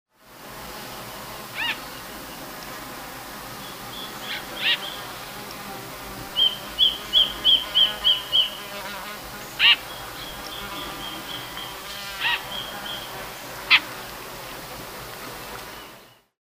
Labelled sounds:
Scott's Oriole (Icterus parisorum)
- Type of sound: call
- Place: Otay Mountain, near Dulzura, San Diego County, California, United States
- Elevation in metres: 1000
- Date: 2020-07-16 07:18